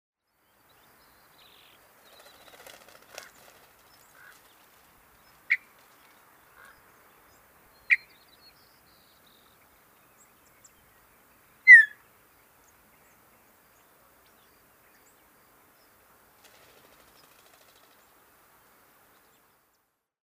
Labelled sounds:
Western Meadowlark (Sturnella neglecta)
- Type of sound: call
- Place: Proctor Valley Rd, San Diego County, California, United States
- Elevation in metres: 170
- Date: 2020-04-13 09:30
- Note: it flew to nearby bush and called three times, then it flew away